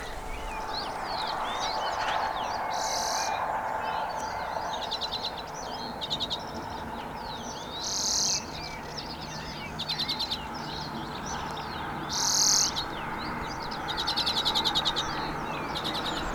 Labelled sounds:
Lesser Redpoll (Acanthis cabaret)
- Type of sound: flight call, song
- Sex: male
- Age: adult
- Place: Gmina Radziechowy-Wieprz (near Wieprz), Powiat żywiecki, Śląskie, Poland
- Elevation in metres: 380
- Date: 2020-05-30 10:00